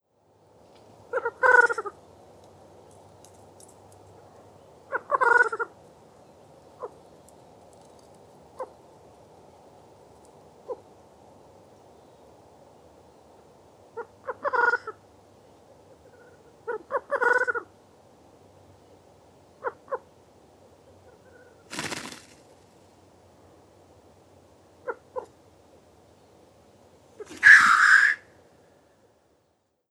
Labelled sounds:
Black Grouse (Lyrurus tetrix)
- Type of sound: song
- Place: Kåddis, Umeå, Västerbottens län, Sweden
- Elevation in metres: 60
- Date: 2022-08-15 04:00